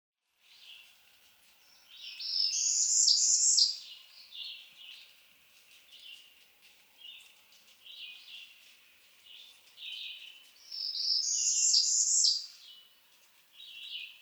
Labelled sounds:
Northern Parula (Setophaga americana)
- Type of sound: song
- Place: Oak Hammock Trail, Merritt Island NWR, Brevard County, Florida, United States
- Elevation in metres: 0
- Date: 2014-04-02 07:46